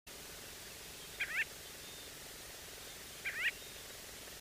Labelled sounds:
Gull-billed Tern (Gelochelidon nilotica)
- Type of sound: flight call
- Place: salinas de bonanza, sanlúcar de barrameda, cádiz, andalucía, Spain
- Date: 2016-08-07